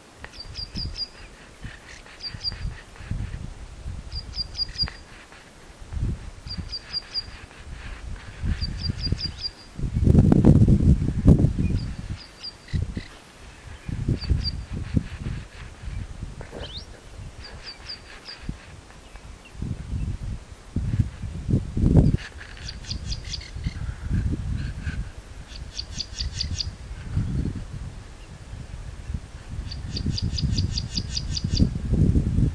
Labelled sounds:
Karoo Prinia (Prinia maculosa)